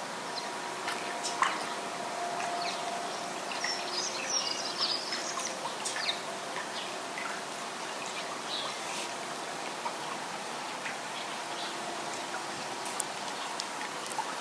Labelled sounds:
Dunnock (Prunella modularis)
- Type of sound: song